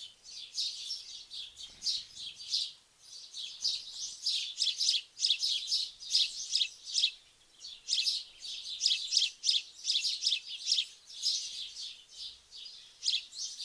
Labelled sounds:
House Sparrow (Passer domesticus)